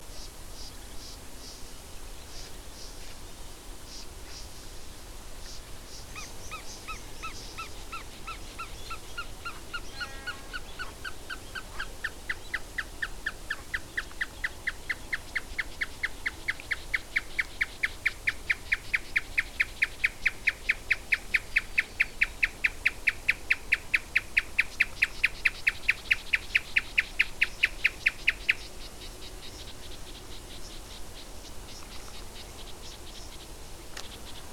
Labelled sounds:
Marsh Tapaculo (Scytalopus iraiensis)
- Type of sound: song
- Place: Fazenda Sao Pedro, Curitiba, Paraná, Brazil
- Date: 2004-08-10 17:30
- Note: ID certainty 100%. (Archiv. tape 334 side B track 22 seq. B)